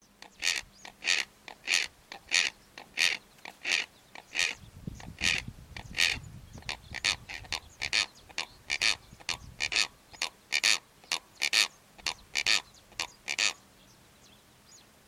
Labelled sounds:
Blue Korhaan (Eupodotis caerulescens)
- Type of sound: call
- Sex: male
- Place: Cradock, Stormberg District, Eastern Cape, South Africa
- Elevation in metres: 1000
- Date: 2018-04-13 09:00
- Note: Male Korhaan seen calling in grasslands while standing with the female in the early morning in autumn